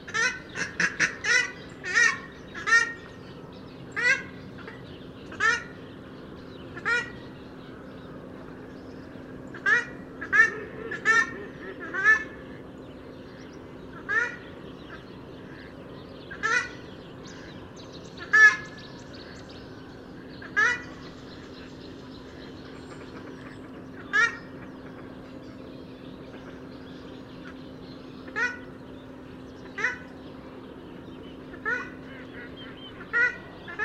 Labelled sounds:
Western Swamphen (Porphyrio porphyrio)
- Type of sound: call